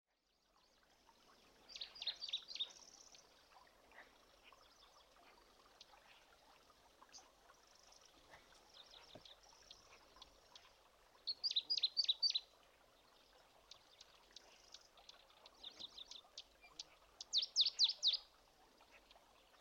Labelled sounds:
Dusky Warbler (Phylloscopus fuscatus)
- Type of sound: subsong
- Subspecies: fuscatus
- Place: Khurkh Bird Ringing Station, Binder, Khentii, Mongolia
- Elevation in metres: 1100
- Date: 2022-08-28 10:30